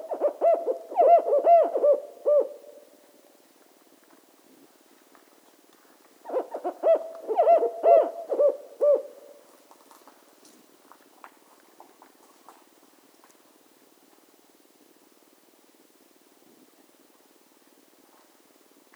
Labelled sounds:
Fulvous Owl (Strix fulvescens)
- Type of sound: song